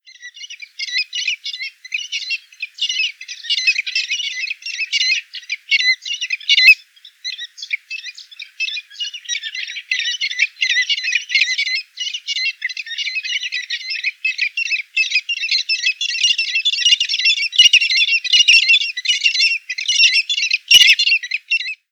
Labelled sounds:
Orange River Francolin (Scleroptila gutturalis)
- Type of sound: call
- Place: JB Marks Local Municipality, Southern DC, North West, South Africa
- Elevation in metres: 1400
- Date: 2019-06-28 08:00
- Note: Group on ground calling to each other